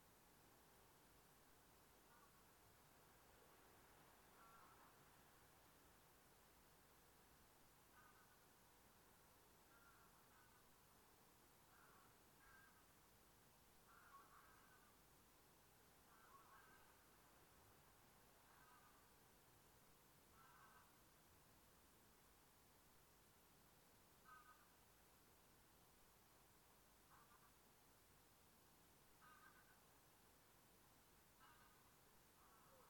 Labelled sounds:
Greylag Goose (Anser anser)
- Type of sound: nocturnal flight call